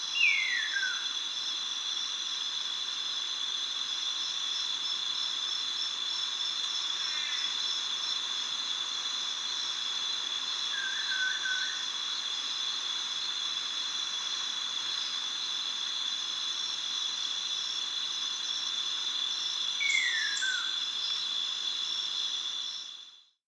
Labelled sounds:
Long-tailed Manakin (Chiroxiphia linearis)
- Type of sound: call